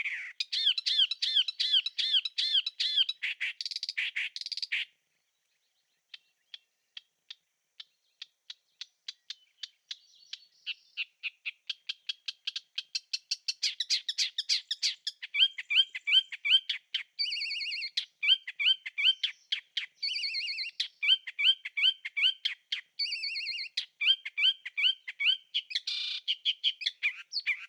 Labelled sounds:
Thick-billed Warbler (Arundinax aedon)
- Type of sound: song